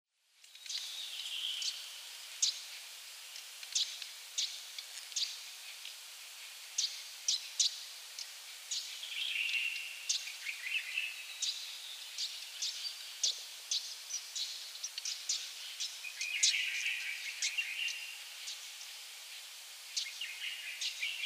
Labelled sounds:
Pale Crag Martin (Ptyonoprogne obsoleta)
- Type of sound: call
- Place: Wadi Shab, Oman
- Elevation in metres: 50
- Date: 2012-12-17 09:45